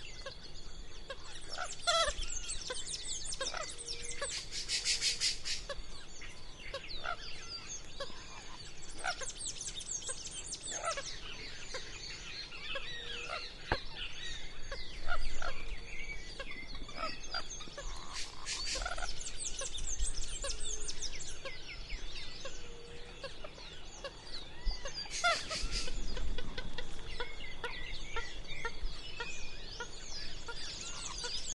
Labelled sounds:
Purple Gallinule (Porphyrio martinica)
- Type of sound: call